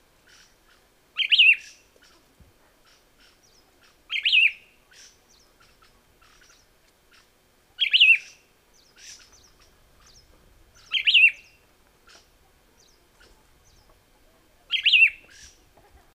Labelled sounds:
Striped Laughingthrush (Trochalopteron virgatum)
- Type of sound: song